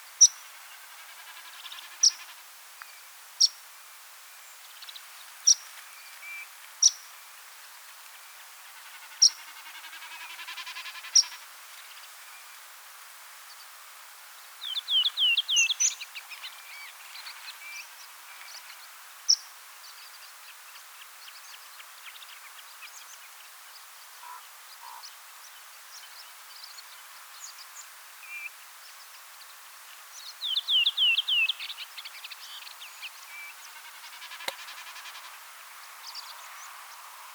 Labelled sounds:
Meadow Pipit (Anthus pratensis)